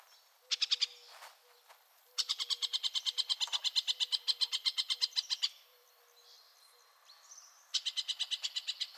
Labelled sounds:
Middle Spotted Woodpecker (Dendrocoptes medius)
- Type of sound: call
- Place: Lesbos, North Aegean Region, Decentralized Administration of the Aegean, Greece
- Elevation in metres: 80
- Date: 2021-06-28 08:00